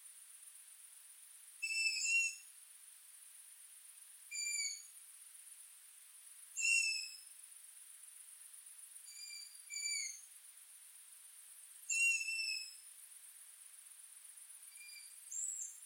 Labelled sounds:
Long-eared Owl (Asio otus)
- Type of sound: begging call